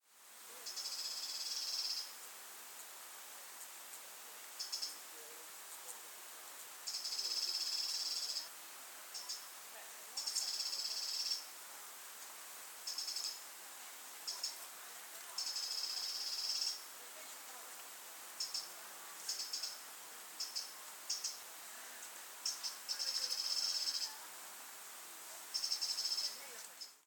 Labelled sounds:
Eurasian Wren (Troglodytes troglodytes)
- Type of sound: alarm call, call
- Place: La Magdeleine, Valle d'Aosta, Valle d'Aosta, Italy
- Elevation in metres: 1600
- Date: 2021-07-25 12:16